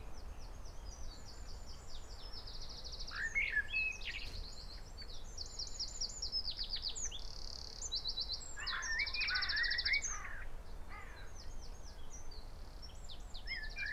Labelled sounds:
Common Blackbird (Turdus merula)
- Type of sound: song